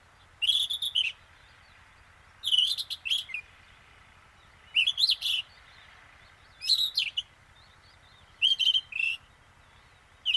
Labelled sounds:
Rufous-tailed Scrub Robin (Cercotrichas galactotes)
- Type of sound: song